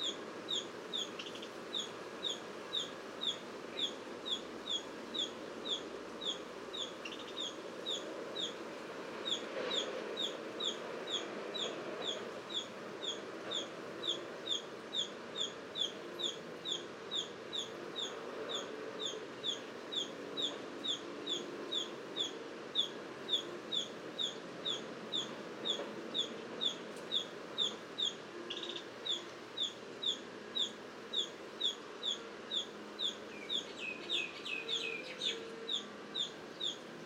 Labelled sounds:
Narcissus Flycatcher (Ficedula narcissina)
- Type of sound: call